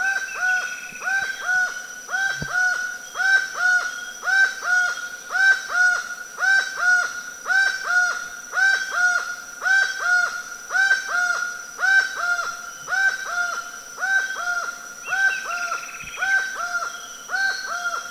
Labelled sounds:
Laughing Falcon (Herpetotheres cachinnans)
- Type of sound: song